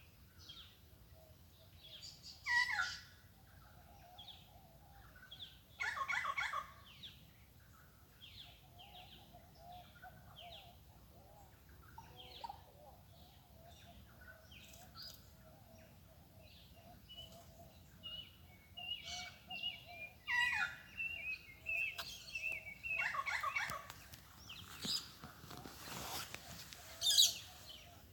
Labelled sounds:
Black Butcherbird (Melloria quoyi)
- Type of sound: song